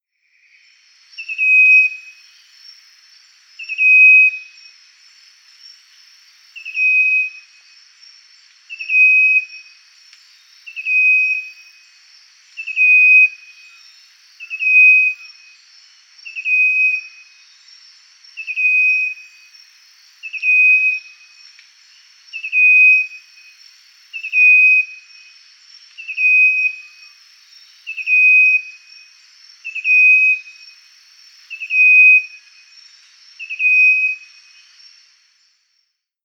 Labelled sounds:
Striped Wren-Babbler (Kenopia striata)
- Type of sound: song
- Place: nr. Lesan Protection Forest, Kabupaten Berau, Kalimantan Timur, Indonesia
- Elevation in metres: 90
- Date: 2019-07-17 10:30